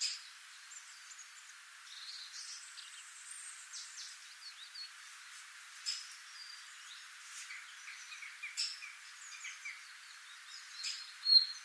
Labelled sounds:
Common Redstart (Phoenicurus phoenicurus)
- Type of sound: Song